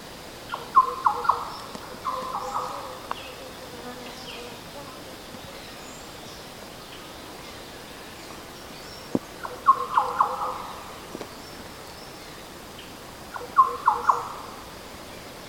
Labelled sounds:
Green Oriole (Oriolus flavocinctus)
- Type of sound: call
- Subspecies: flavocinctus
- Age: adult
- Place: Kutini-Payamu (Iron Range) National Park (CYPAL) (near Lockhart), Cook Shire, Queensland, Australia
- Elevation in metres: 50
- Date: 2022-10-22 11:00
- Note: Calling in the forest